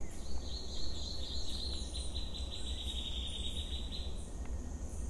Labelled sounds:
Rufous-crowned Greenlet (Hylophilus poicilotis)
- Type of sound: song
- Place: São Lourenço da Serra, São Lourenço da Serra, São Paulo, Brazil
- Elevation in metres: 800
- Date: 2018-10-07 06:17
- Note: This is an amazing audio of an interaction between the calls of the two species. The X. fuscus starts singing at about 00:01, and its song starts exactly when H. poicilotis stops. Thank you to Guto Carvalho for showing me such an amazing interaction and to Matheus Santos for hinting me at the arapaçus